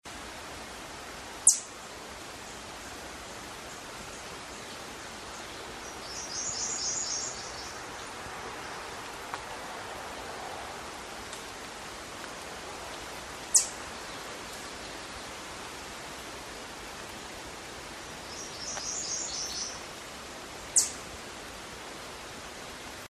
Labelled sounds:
Rainbow Starfrontlet (Coeligena iris)
- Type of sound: flight call
- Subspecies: iris
- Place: Parque Universitario (PUEAR), Universidad Nacional de Loja, Loja, Ecuador
- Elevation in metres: 2200
- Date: 2013-05-24 10:30